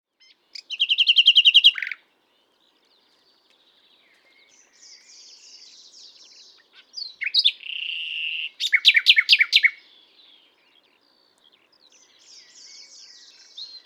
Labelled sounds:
Common Nightingale (Luscinia megarhynchos)
- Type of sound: song
- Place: Mellby, Öland, Sweden
- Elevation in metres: 10
- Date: 2019-05-18 05:25